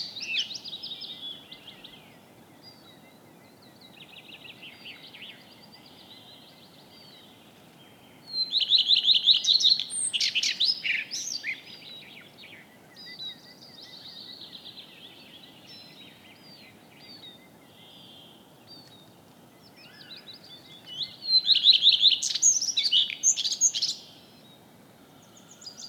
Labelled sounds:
Common Redstart (Phoenicurus phoenicurus)
- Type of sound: song